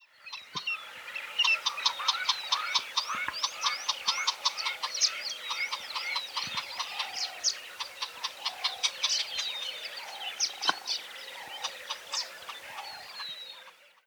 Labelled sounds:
Green-winged Pytilia (Pytilia melba)
- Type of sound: call
- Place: Lichtenburg, Ngaka Modiri Molema, North West, South Africa
- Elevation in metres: 1500
- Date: 2018-03-08 06:00
- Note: Birds calling while foraging through lower branches of small tree